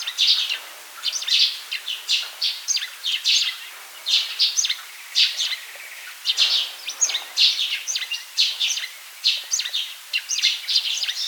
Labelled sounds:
Eurasian Tree Sparrow (Passer montanus)
- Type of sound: call
- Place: Vauvert, Gard, Languedoc-Roussillon, France
- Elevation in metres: 0
- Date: 2017-04-17 14:00